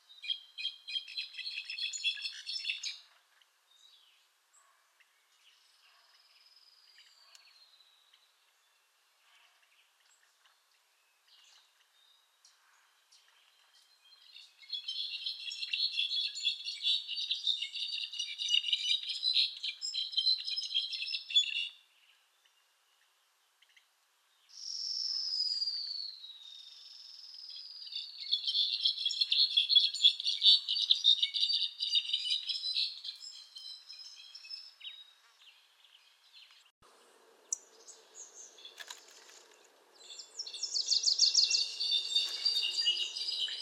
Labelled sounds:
Brown-backed Solitaire (Myadestes occidentalis)
- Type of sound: song